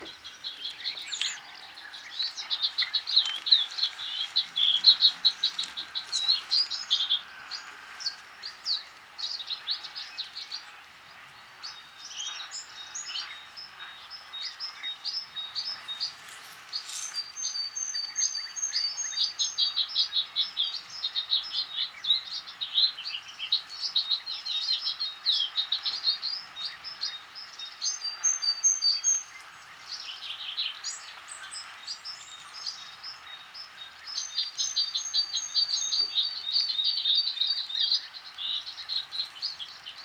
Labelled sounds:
Western Olivaceous Warbler (Iduna opaca)
- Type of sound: song
- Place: Rogliano, Haute-Corse, Corse, France
- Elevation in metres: 0
- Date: 2023-05-04 09:00